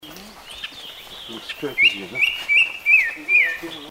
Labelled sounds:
Long-billed Bernieria (Bernieria madagascariensis)
- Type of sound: song
- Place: Mananara Lodge, Anjozorobe, Madagascar
- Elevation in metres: 1300
- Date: 2013-12-17 09:30